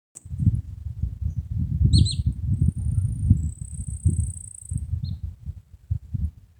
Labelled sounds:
Wood Sandpiper (Tringa glareola)
- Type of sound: flight call
- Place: Miercurea Ciuc, Miercurea Ciuc, Harghita County, Romania
- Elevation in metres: 663
- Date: 2021-08-27 12:05